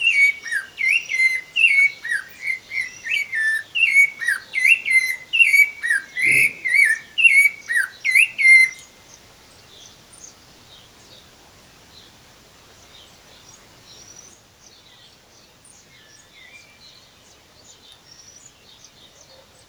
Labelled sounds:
Rufous-bellied Thrush (Turdus rufiventris)
- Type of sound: song